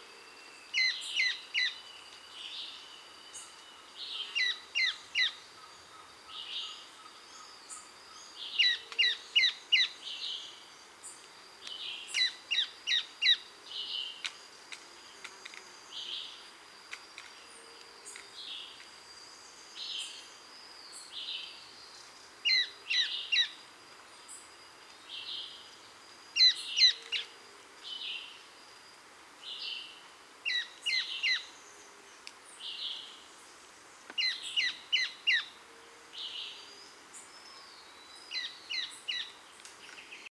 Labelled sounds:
Black-hooded Antwren (Formicivora erythronotos)